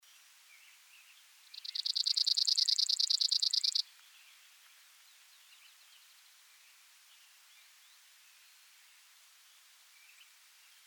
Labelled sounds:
Brewer's Sparrow (Spizella breweri)
- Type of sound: song
- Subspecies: breweri
- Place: Rose Mine Valley, San Bernardino Mountains, San Bernardino, California, United States
- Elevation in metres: 2000
- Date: 2001-05-22 07:00
- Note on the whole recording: the 'simple song' of Brewer's Sparrow; 2nd recording of this individual (different individual recorded later)